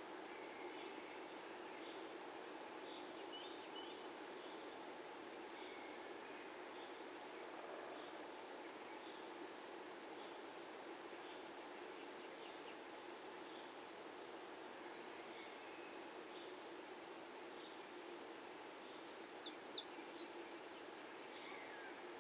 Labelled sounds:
Common Chiffchaff (Phylloscopus collybita)
- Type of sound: song